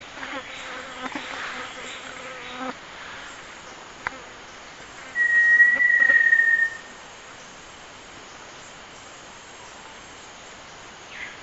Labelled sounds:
Little Tinamou (Crypturellus soui)
- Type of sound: song
- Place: Puerto Ajacucho, Venezuela
- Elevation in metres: 160
- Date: 2011-03-24 08:30